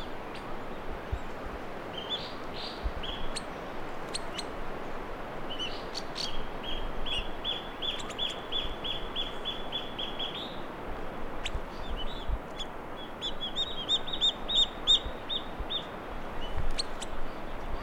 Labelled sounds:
Himalayan Cutia (Cutia nipalensis)
- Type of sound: call